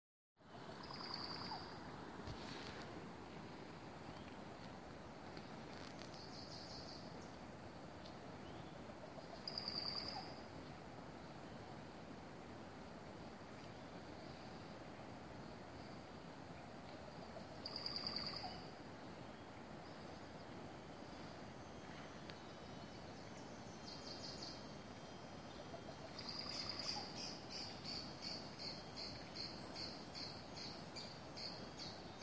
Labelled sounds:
Dusky-green Oropendola (Psarocolius atrovirens)
- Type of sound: song
- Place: San Miguel, Aguas calientes, Urubamba, Cuzco, Peru
- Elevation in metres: 2000
- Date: 2015-11-27 14:00
- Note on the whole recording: the bird it does have a yellow tail and also a yellow bill , the wind's color is brown it's seen several times from hidroelectric plan to aguas calientes, urubamba , cusco. Especially in san miguel 2 hours before to get aguas calientes by train tracks